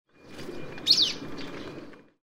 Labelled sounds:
Yemen Serin (Crithagra menachensis)
- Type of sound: call
- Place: Dhofar Governorate, Oman
- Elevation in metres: 650
- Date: 2014-01-04 11:25
- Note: Calls of birds that were busy feeding together with House Sparrows in the shed by the parking lot. Most of the Yemen Serins frequently flew up to the concrete walls of the shed and clung to the vertical surfaces.Recording filtered to remove noise from nearby construction site. Recording Equipment: Telinga Pro 7 Stereo Dat Mic, Sounddevices 702